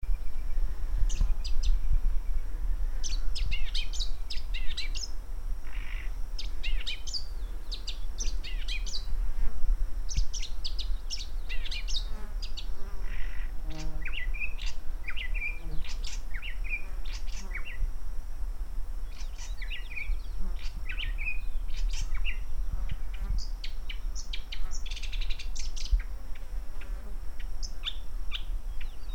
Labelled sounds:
Mackinnon's Shrike (Lanius mackinnoni)
- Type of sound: song
- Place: Babanki, Mezam, Northwest, Cameroon
- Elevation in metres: 2100
- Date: 2015-11-21 12:30
- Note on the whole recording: The recording was not modified